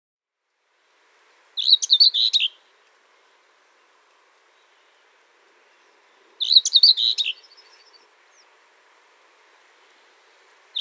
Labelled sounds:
Common Whitethroat (Curruca communis)
- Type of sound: song
- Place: Maldon District (near Tiptree), Essex, England, United Kingdom
- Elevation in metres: 30
- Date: 2022-05-02 10:00